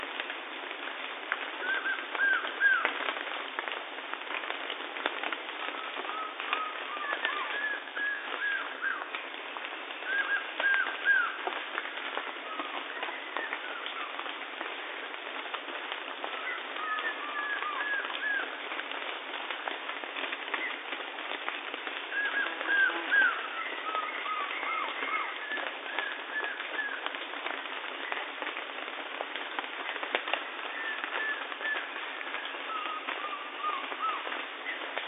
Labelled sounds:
Collared Trogon (Trogon collaris)
- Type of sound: song
- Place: Near Faz Araçatuba, Lambari D'Oeste, Mato Grosso, Brazil
- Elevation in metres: 220
- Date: 2013-06-27 08:00